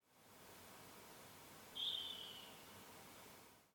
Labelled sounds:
Water Rail (Rallus aquaticus)
- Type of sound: nocturnal flight call
- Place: Kisa Kulla (near Kisa), Kinda Municipality, Östergötlands län, Sweden
- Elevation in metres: 130
- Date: 2022-04-19 02:20